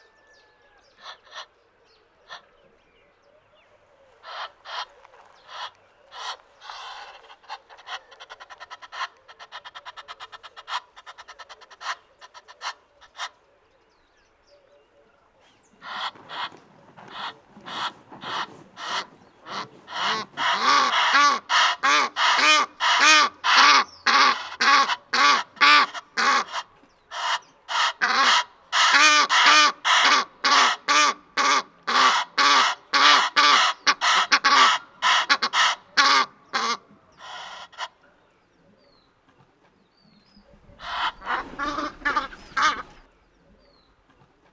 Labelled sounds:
Egyptian Goose (Alopochen aegyptiaca)
- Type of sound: call